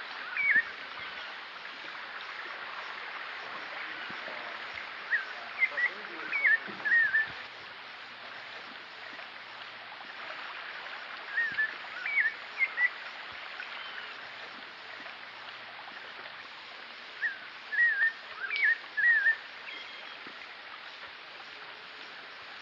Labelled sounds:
Pale-breasted Thrush (Turdus leucomelas)
- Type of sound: song
- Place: Rio Itapicurú, Carolina, Maranhão, Brazil
- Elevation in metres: 170
- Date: 2004-01-31 11:41
- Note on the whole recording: DCB 468-4a